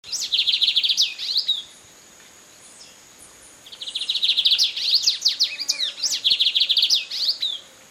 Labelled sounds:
Lined Seedeater (Sporophila lineola)
- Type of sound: song
- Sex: male
- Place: Santa Rita do Novo Destino, Goiás, Chácara Jayrson, Brazil
- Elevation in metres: 550
- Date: 2017-12-27 09:37